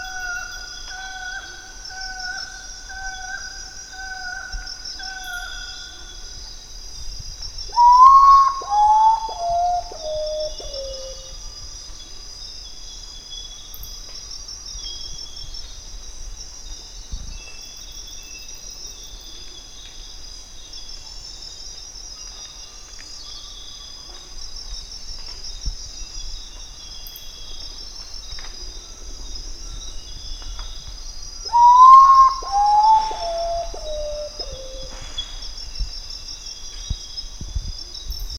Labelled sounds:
Common Potoo (Nyctibius griseus)
- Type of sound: song